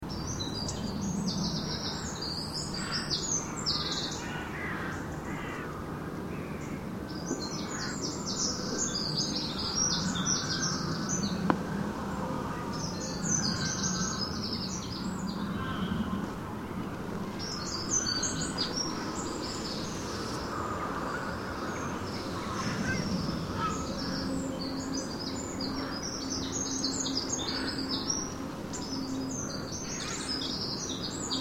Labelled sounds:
Eurasian Wren (Troglodytes troglodytes)
- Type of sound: song
- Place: Birieux, La Dombes, Ain, France
- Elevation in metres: 280
- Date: 2018-09-29 07:30